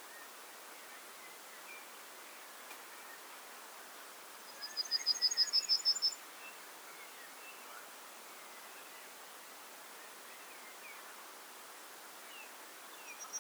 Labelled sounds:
Yellowhammer (Emberiza citrinella)
- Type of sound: song